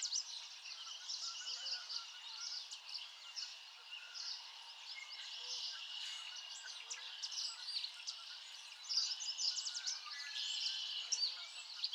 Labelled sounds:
Common Yellowthroat (Geothlypis trichas)
- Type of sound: song